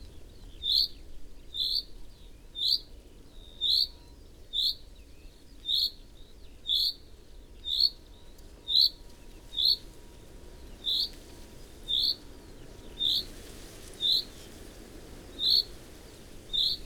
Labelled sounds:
Common Chaffinch (Fringilla coelebs)
- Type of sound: call
- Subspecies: coelebs
- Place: Ryedale District, (near West Lutton), North Yorkshire, England, United Kingdom
- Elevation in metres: 100
- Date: 2017-06-12
- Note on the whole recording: Chaffinch call ... not filtered ... parabolic ... background noise ... recorded early morning